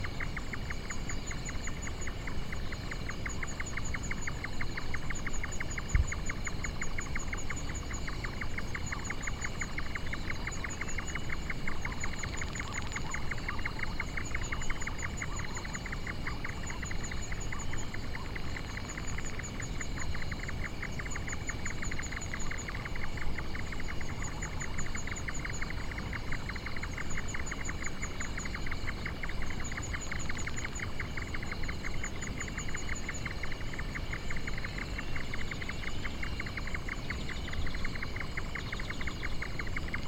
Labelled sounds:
Swamp Nightjar (Caprimulgus natalensis)
- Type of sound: song
- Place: Oban, Djambala, Plateaux, Congo (Brazzaville)
- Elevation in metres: 340
- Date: 2023-04-27 07:30